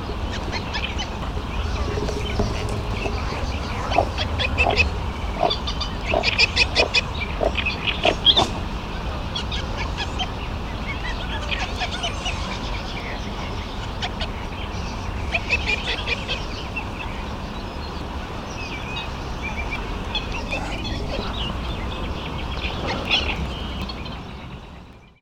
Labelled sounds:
Common Pochard (Aythya ferina)
- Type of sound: call